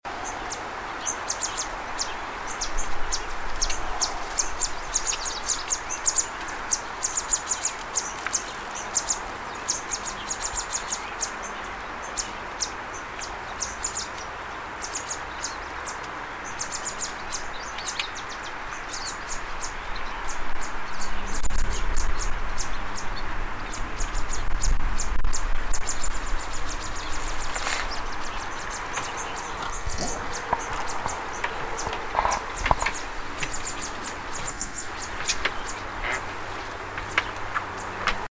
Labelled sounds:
American Yellow Warbler (Setophaga aestiva)
- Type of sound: call
- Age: nestling
- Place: Swan Lake, Victoria, Vancouver Island, BC, Canada
- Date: 2012-08-05 10:58